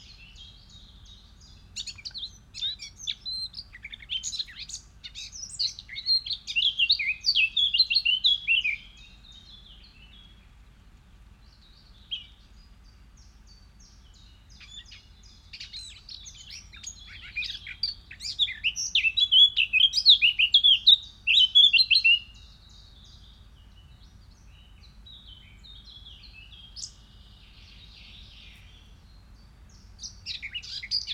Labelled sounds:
Eurasian Blackcap (Sylvia atricapilla)
- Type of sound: song